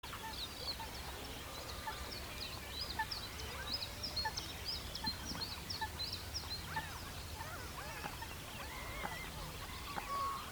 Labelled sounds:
Common Chiffchaff (Phylloscopus collybita)
- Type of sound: song
- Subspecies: tristis
- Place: Priyutnoye, Priyutnenskiy rayon, Respublika Kalmykiya, Russian Federation
- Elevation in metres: 20
- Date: 2017-04-14 06:00